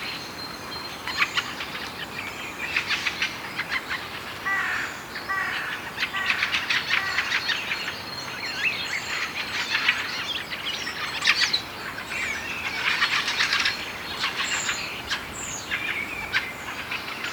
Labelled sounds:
Fieldfare (Turdus pilaris)